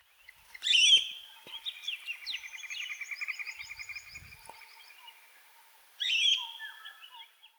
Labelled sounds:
Large Cuckooshrike (Coracina macei)
- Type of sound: flight call
- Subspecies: siamensis
- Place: Eld's Deer Reserve, Savannakhet, Laos
- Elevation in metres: 180
- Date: 2024-03-17 06:30
- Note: Calling twice in flight